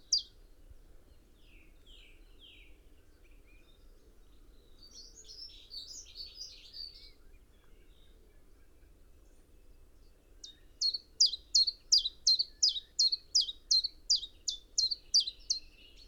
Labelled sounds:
Common Chiffchaff (Phylloscopus collybita)
- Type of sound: song